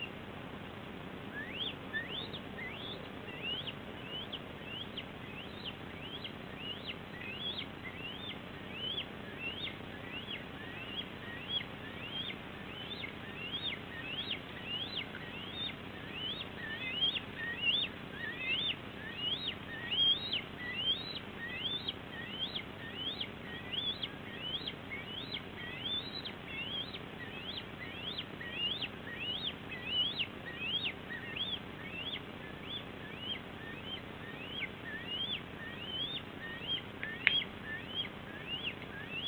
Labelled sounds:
Crested Honey Buzzard (Pernis ptilorhynchus)
- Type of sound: begging call